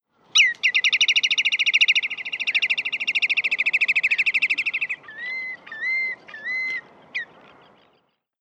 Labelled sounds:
Marsh Sandpiper (Tringa stagnatilis)
- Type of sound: flight call, song
- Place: Lillskärsudden, Västerbottens län, Sweden
- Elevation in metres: 0
- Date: 2021-05-14 21:30